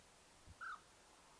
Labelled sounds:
Common Moorhen (Gallinula chloropus)
- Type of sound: call
- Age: adult
- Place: Saintes-Maries-de-la-Mer, Bouches-du-Rhône, Provence-Alpes-Côte d'Azur, France
- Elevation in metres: 0
- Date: 2020-10-18 21:50